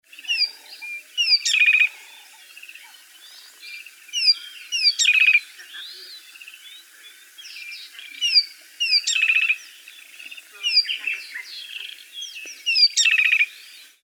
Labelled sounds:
Rattling Cisticola (Cisticola chiniana)
- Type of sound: call
- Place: Ikoma, Mara, Tanzania
- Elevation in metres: 1400
- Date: 2011-11-16 07:10
- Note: Habitat: dry savannah